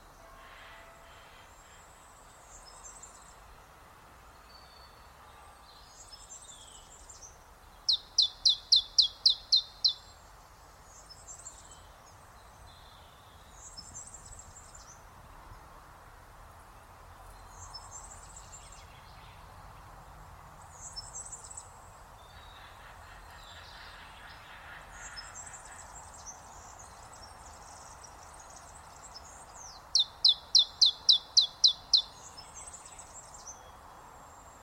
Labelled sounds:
Iberian Chiffchaff (Phylloscopus ibericus)
- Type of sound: song